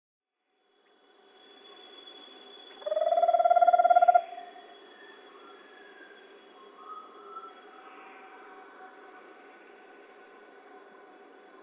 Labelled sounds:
Golden-whiskered Barbet (Psilopogon chrysopogon)
- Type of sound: song
- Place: Deremakot forest reserve, Sabah, Borneo, Malaysia
- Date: 2017-02-08 17:00